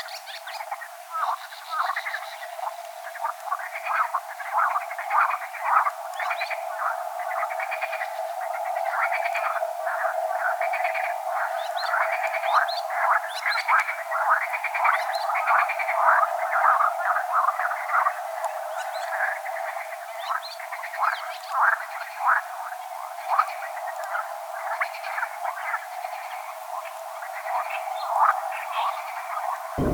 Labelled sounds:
Barn Swallow (Hirundo rustica)